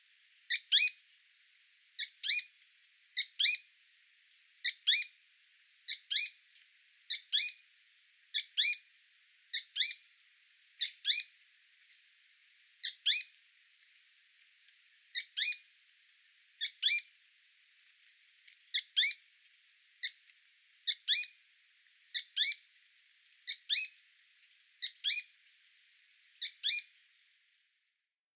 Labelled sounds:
Azara's Spinetail (Synallaxis azarae)
- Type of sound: song
- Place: Cajanuma, Podocarpus NP, Ecuador
- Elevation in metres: 2500
- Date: 0201-12-21 07:30